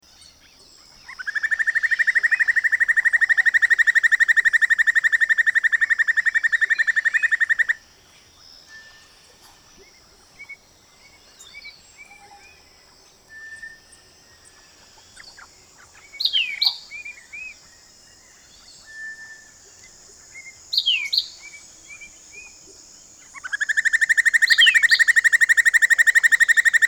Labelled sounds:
White-necked Puffbird (Notharchus hyperrhynchus)
- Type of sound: song
- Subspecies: hyperrhynchus
- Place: Jatun Sacha Biological Station, Napo, Ecuador
- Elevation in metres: 420
- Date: 2012-12-14 07:30
- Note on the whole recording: natural vocalization from a bird on the top of an emergent tree in old second-growth forest, recorded from a canopy tower